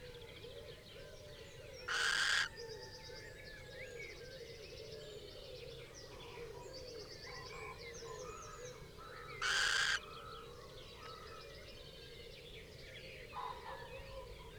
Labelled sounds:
Little Owl (Athene noctua)
- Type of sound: call